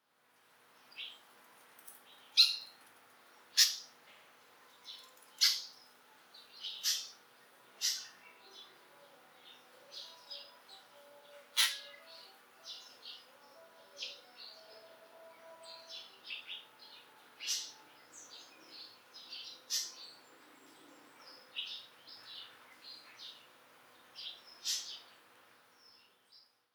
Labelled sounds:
Malaysian Pied Fantail (Rhipidura javanica)
- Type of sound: call
- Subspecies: longicauda
- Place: Ban Vatnak, Vientiane Prefecture, Laos
- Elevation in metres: 180
- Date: 2023-11-04 10:00